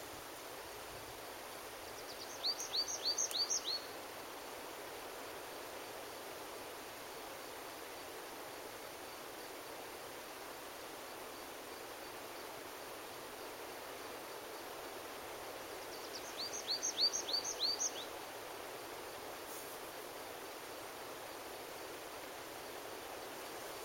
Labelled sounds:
Tree Pipit (Anthus trivialis)
- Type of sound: song